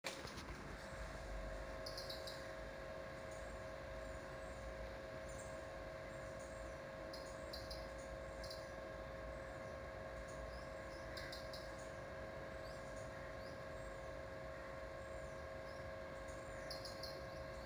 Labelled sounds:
Tickell's Blue Flycatcher (Cyornis tickelliae)
- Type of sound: call
- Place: NCL Innovation park, Pune, Maharashtra, India
- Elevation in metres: 600
- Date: 2016-10-07 16:30